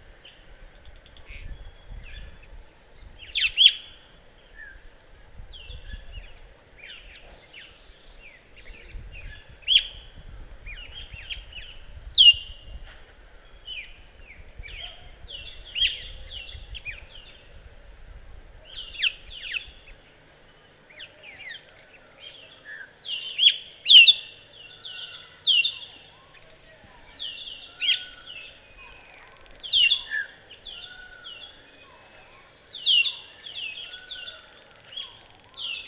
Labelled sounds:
Australasian Figbird (Sphecotheres vieilloti)
- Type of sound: call